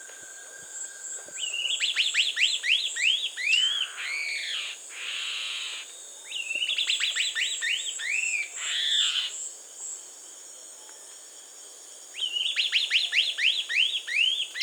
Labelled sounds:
Lunulated Antbird (Oneillornis lunulatus)
- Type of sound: song
- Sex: female, male
- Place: Parque Nacional Yasuní, Orellana, Ecuador
- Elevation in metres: 240
- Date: 2022-01-08 17:00